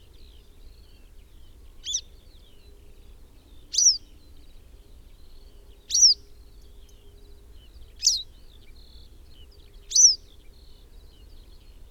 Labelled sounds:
Western Yellow Wagtail (Motacilla flava)